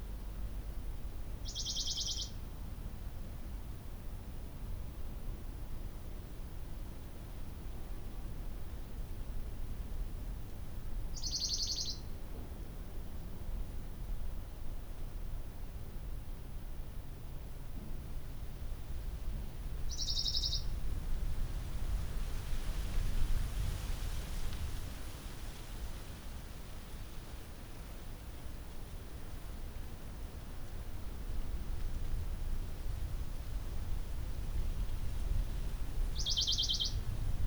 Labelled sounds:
Western Bonelli's Warbler (Phylloscopus bonelli)
- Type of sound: song